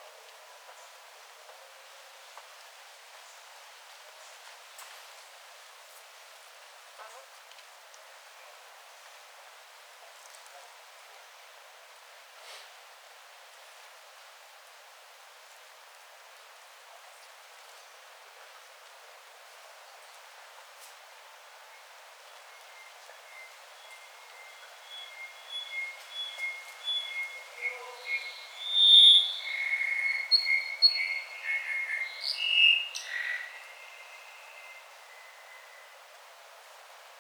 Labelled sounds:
Cuban Solitaire (Myadestes elisabeth)
- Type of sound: song